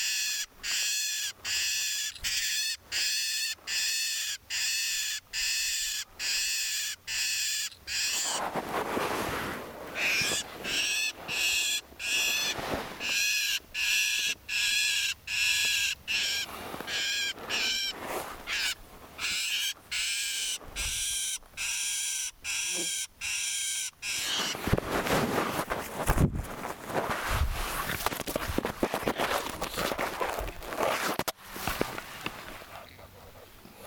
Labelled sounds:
Gurney's Sugarbird (Promerops gurneyi)
- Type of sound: alarm call